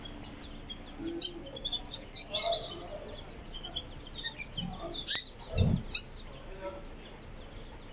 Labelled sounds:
African Paradise Flycatcher (Terpsiphone viridis)
- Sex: female
- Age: adult
- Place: Gwarinpa Estate, Abuja, Federal Capital Territory, Nigeria
- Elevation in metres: 460
- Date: 2020-12-25 15:00